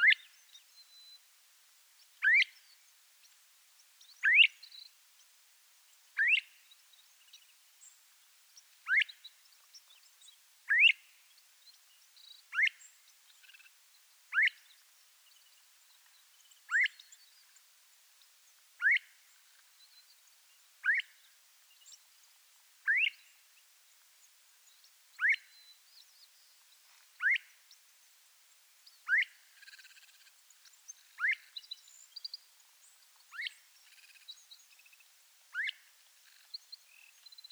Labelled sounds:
LeConte's Thrasher (Toxostoma lecontei)
- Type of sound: call